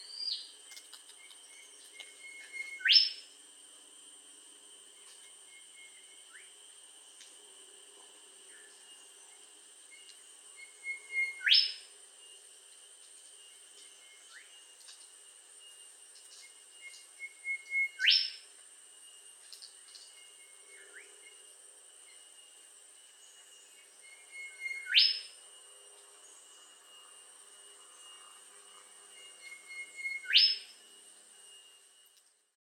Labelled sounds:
Mangrove Whistler (Pachycephala cinerea)